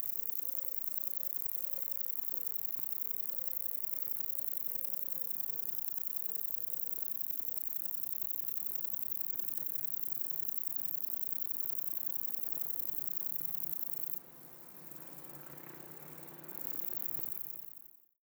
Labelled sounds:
Long-winged Conehead (Conocephalus fuscus)
- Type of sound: calling song